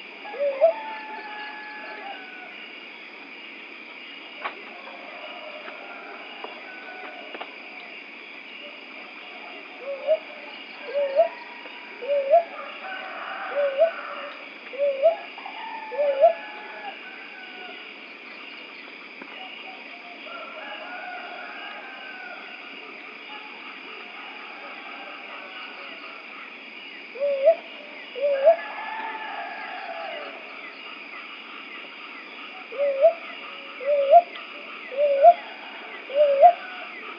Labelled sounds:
Brown Hawk-Owl (Ninox scutulata)
- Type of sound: song